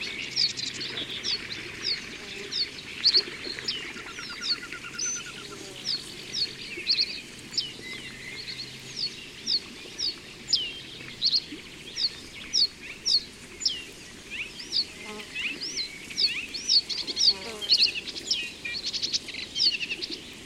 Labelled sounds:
Common Reed Bunting (Emberiza schoeniclus)
- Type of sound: song
- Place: Trögden, Uppsala län, Sweden
- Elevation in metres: 10
- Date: 2018-05-26 10:00